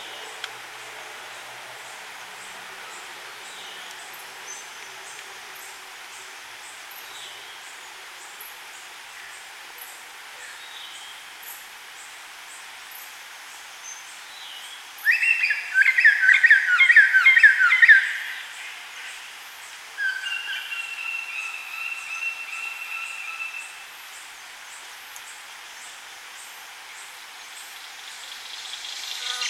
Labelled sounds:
King of Saxony Bird-of-paradise (Pteridophora alberti)
- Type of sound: song